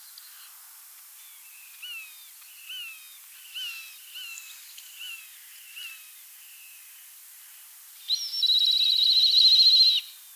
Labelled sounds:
Black Kite (Milvus migrans)